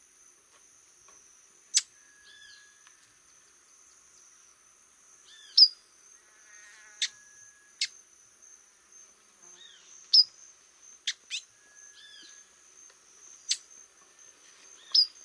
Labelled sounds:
White-naped Seedeater (Sporophila fringilloides)